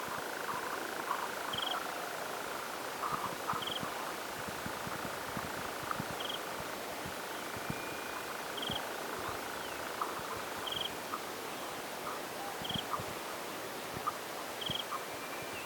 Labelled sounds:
Rufous-cheeked Nightjar (Caprimulgus rufigena)
- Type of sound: song
- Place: Klerksdorp, Southern DC, North West, South Africa
- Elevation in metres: 1500
- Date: 2018-10-20 05:30